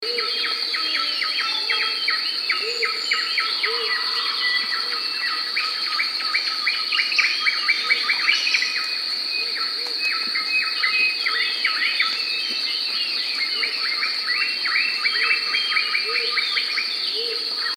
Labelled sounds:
Rusty-breasted Whistler (Pachycephala fulvotincta)
- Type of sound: call
- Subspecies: fulviventris
- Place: Km 70, Lewa-Waikabubak Hwy, Sumba, Indonesia
- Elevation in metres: 500
- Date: 2012-08-11 07:00
- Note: Several call types and a partial song on this track